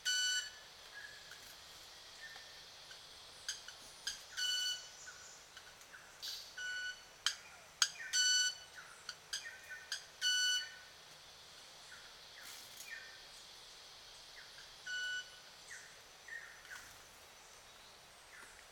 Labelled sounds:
Club-winged Manakin (Machaeropterus deliciosus)
- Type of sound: song